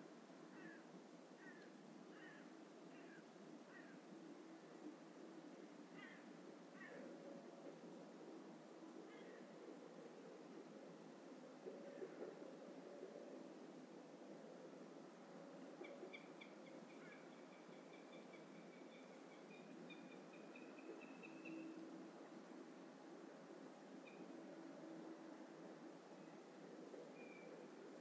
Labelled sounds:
Northern Goshawk (Accipiter gentilis)
- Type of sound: call
- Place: Bobingen / Schwettinger -in Bayern, Germany
- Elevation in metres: 516
- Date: 2020-11-06